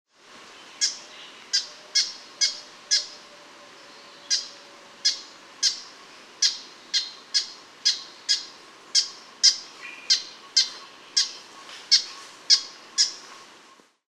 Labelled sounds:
Olive Sunbird (Cyanomitra olivacea)
- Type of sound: call
- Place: Mbulo forest, North-western province, Zambia
- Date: 2019-09-27 08:00